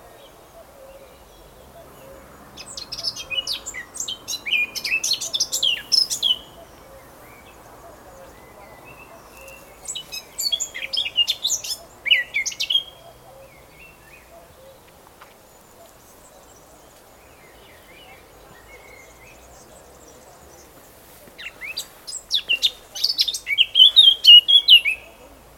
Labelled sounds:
Eurasian Blackcap (Sylvia atricapilla)
- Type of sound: song